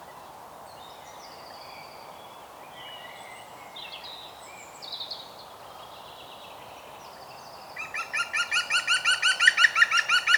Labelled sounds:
European Green Woodpecker (Picus viridis)